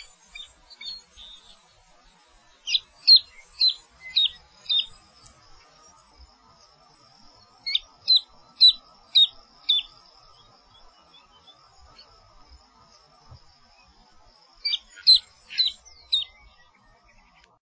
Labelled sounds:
Freckle-breasted Thornbird (Phacellodomus striaticollis)
- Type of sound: song